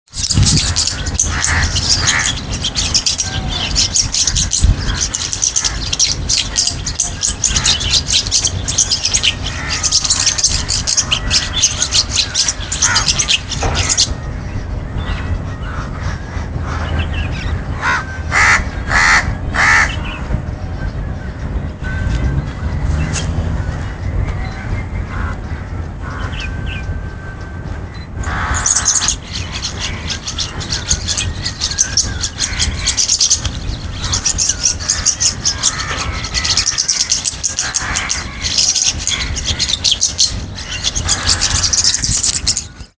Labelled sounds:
Rosy Starling (Pastor roseus)
- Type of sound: call
- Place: Sewri Mudflats, Mumbai, Maharashtra, India
- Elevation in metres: 0
- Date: 2013-01-05 09:30